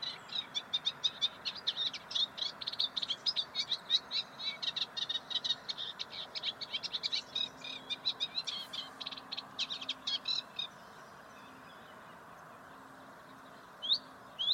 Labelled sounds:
Marsh Warbler (Acrocephalus palustris)
- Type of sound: song